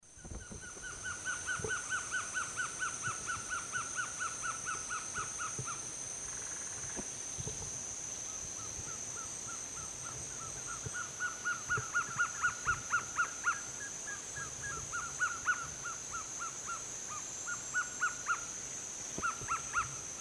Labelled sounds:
Gartered Trogon (Trogon caligatus)
- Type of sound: call
- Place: Pipeline Road, Panama
- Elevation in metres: 70
- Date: 2012-02-21